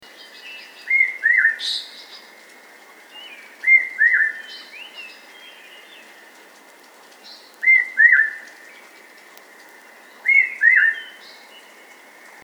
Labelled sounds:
Large Hawk-Cuckoo (Hierococcyx sparverioides)
- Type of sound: song
- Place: Mishmi, near Muyudia Hotel, Arunachal Pradesh, India
- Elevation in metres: 2500
- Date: 2013-04-10 07:00
- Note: Part of a longer song series